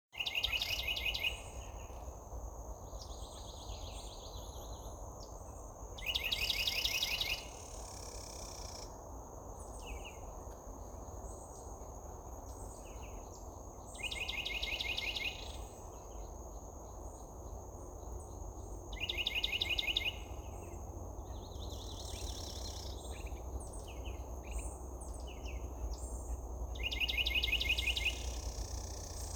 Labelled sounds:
Carolina Wren (Thryothorus ludovicianus)
- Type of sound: duet, song
- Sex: female, male
- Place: San Felasco Hammock Preserve State Park, Alachua County, Florida, United States
- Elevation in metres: 50
- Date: 2023-08-27 08:30
- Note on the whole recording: Two presumed male-female pairs duetting back and forth in what appeared to be a territorial dispute. Pairs were within 5 m of each other, and pair members closer together (1 m or less). In dense vegetation ~2-3 m high within mixed/pine woodland habitat